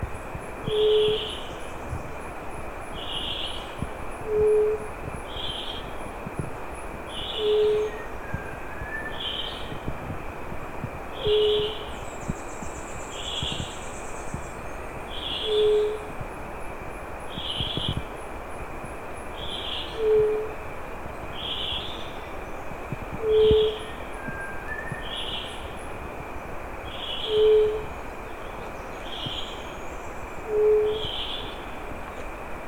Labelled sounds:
Lined Quail-Dove (Zentrygon linearis)
- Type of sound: song
- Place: Pico Humboldt trail, Merida 2000 -, Venezuela
- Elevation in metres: 3000
- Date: 1997-04-19 07:00